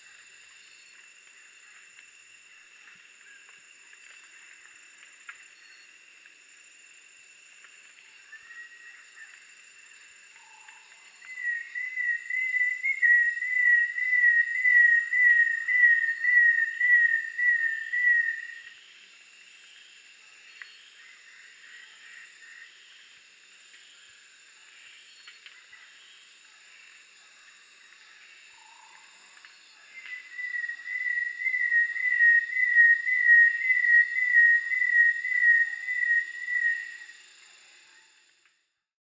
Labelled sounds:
Black-throated Antshrike (Frederickena viridis)
- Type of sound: song